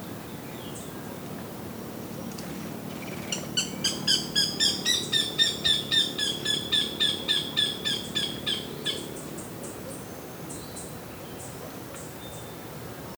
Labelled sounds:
Red-stained Woodpecker (Veniliornis affinis)
- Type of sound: call, drumming
- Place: Quebrada Mishquiyacu, Moyobamba, San Martin, Peru
- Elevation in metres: 1100
- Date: 2013-07-10 10:30